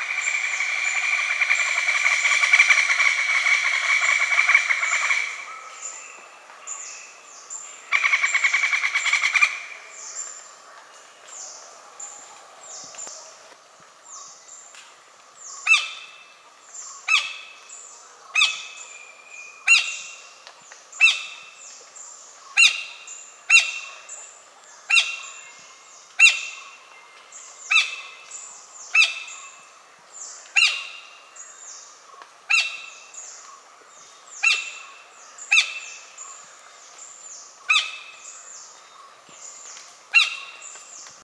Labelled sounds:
White-bellied Woodpecker (Dryocopus javensis)
- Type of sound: song